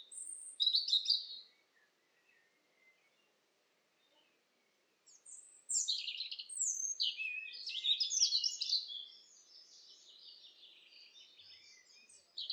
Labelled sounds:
European Robin (Erithacus rubecula)
- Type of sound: song